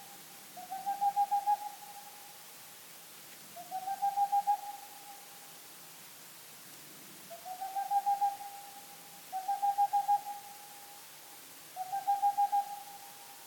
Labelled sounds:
Boreal Owl (Aegolius funereus)
- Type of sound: song